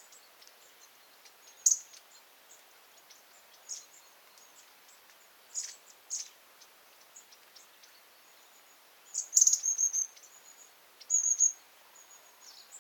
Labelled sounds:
European Robin (Erithacus rubecula)
- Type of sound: call